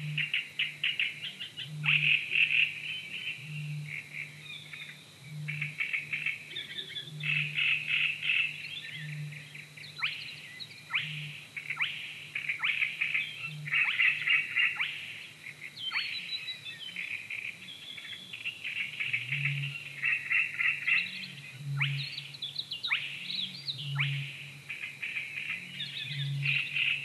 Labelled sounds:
Great Reed Warbler (Acrocephalus arundinaceus)
- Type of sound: song